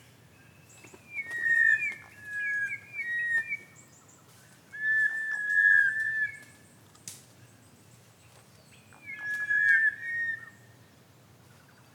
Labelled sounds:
White-winged Chough (Corcorax melanorhamphos)